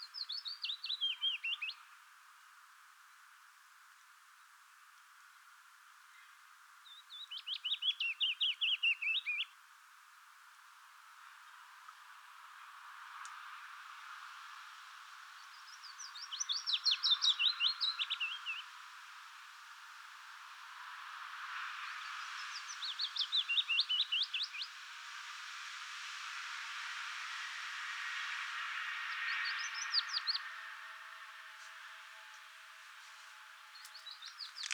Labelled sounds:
Willow Warbler (Phylloscopus trochilus)
- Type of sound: song